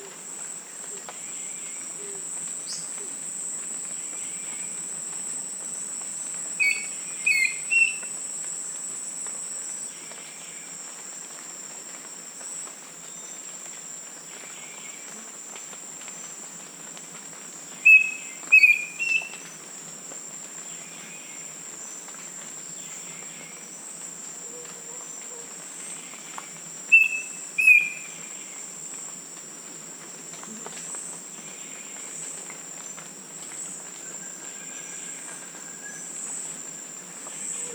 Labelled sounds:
Chestnut-backed Antbird (Poliocrania exsul)